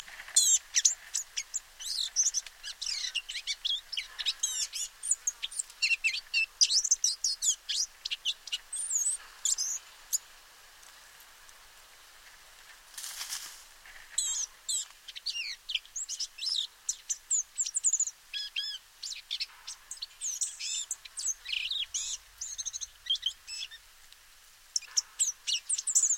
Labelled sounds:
Blue-grey Gnatcatcher (Polioptila caerulea)
- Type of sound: song
- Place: General Bravo, Nuevo León, Mexico
- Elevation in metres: 260
- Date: 2017-10-03 12:30
- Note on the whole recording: wildtronics mono amplified Dr 05 a single bird in low branchs foraging and singing very low..like a happy boy moving around and singing